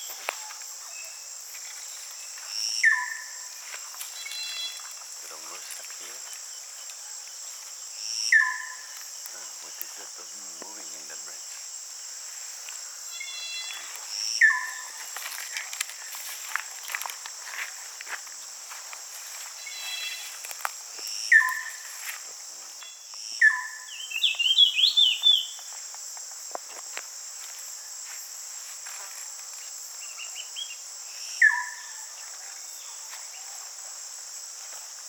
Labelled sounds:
Cream-throated White-eye (Zosterops atriceps)
- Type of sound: call